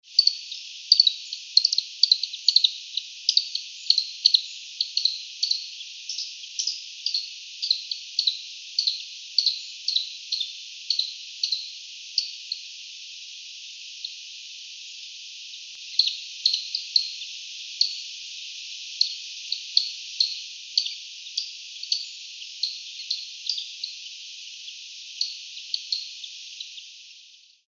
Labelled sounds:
White-throated Treerunner (Pygarrhichas albogularis)
- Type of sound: song
- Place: PN Lann-Lago Quillen, Neuquen, Argentina
- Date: 2004-04-02